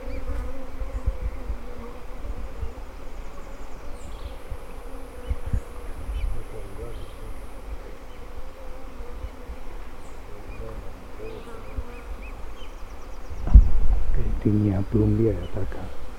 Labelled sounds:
Black-and-white Hawk-Eagle (Spizaetus melanoleucus)
- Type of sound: call